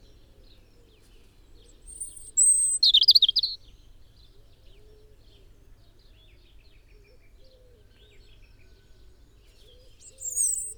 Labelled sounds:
European Robin (Erithacus rubecula)
- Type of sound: song
- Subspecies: melophilus
- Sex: male
- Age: adult
- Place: Ryedale District, (near Helperthorpe), North Yorkshire, England, United Kingdom
- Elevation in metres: 80
- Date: 2021-03-02 06:47